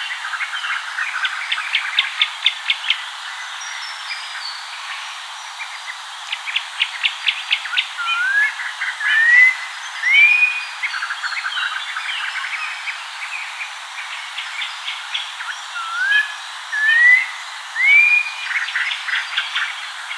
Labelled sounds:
Tanzanian Illadopsis (Illadopsis distans)